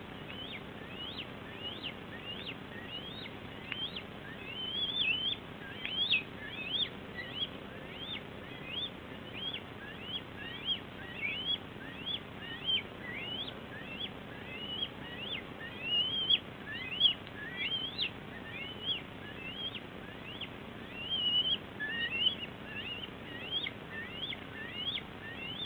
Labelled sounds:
Crested Honey Buzzard (Pernis ptilorhynchus)
- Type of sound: begging call